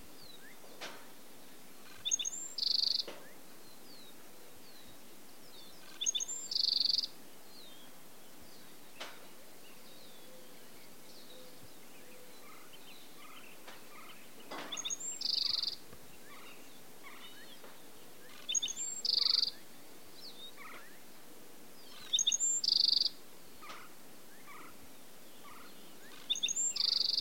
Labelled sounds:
Black-throated Sparrow (Amphispiza bilineata)
- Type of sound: song